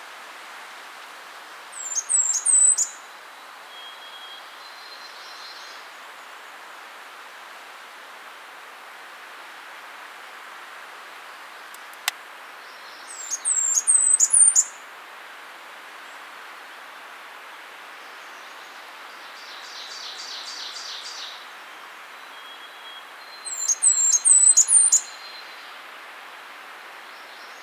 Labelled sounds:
Blackburnian Warbler (Setophaga fusca)
- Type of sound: song